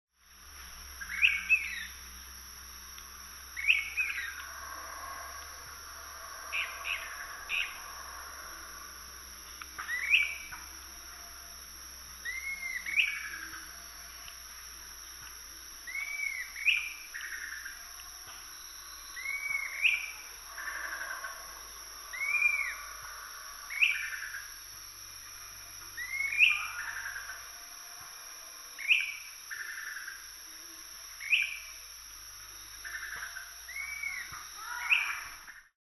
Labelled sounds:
Dusky-capped Flycatcher (Myiarchus tuberculifer)
- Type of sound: song
- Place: PN Yaxhá, Petén, Guatemala
- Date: 2024-02-20 18:00